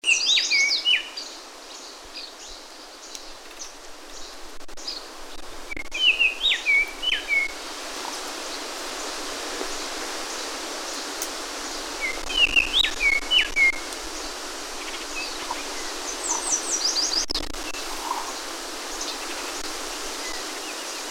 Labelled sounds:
Baltimore Oriole (Icterus galbula)
- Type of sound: jumbled song and calls
- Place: 3 km south of Fishing Lake, SK, Canada
- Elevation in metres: 3
- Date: 2013-05-22 08:21